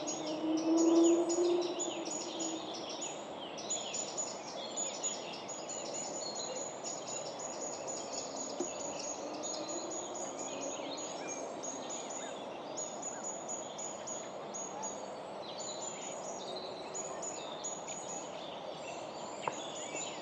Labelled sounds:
Song Thrush (Turdus philomelos)
- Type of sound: song